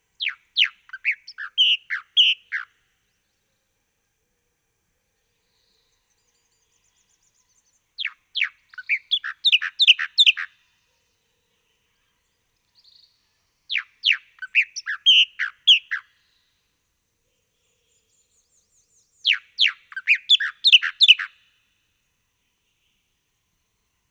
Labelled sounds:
Bahama Mockingbird (Mimus gundlachii)
- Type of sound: song